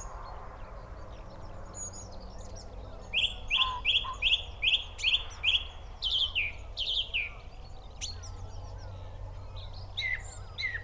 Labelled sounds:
Song Thrush (Turdus philomelos)
- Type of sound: song